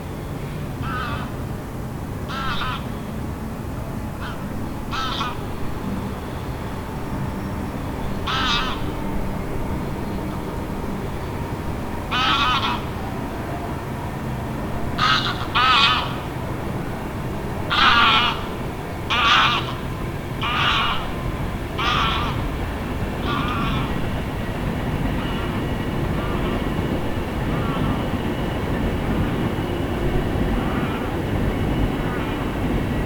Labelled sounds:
Greylag Goose (Anser anser)
- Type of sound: flight call
- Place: Amersfoort, Amersfoort, Utrecht, Netherlands
- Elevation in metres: 10
- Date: 2018-10-02 20:28